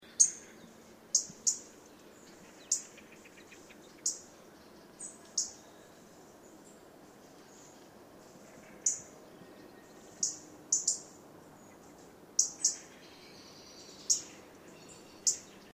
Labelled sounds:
European Robin (Erithacus rubecula)
- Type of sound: call
- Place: Coma de la Massana, Montserrat, Catalunya, Spain
- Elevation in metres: 500
- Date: 2011-10-16 08:55